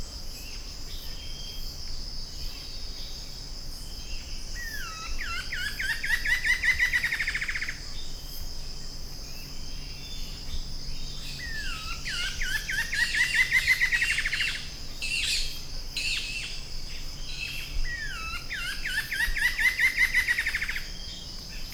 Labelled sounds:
Common Paradise Kingfisher (Tanysiptera galatea)
- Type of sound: song
- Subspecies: doris
- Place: Morotai, Indonesia
- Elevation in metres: 65
- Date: 2016-09-27